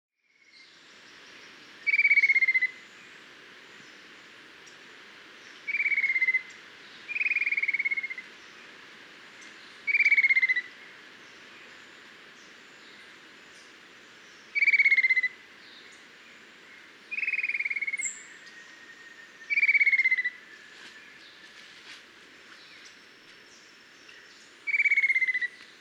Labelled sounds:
Spot-crowned Antvireo (Dysithamnus puncticeps)